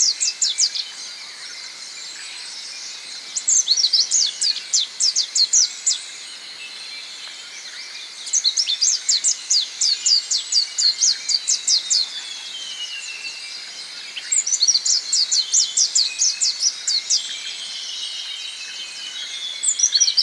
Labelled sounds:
Warbling White-eye (Zosterops japonicus)
- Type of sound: dawn song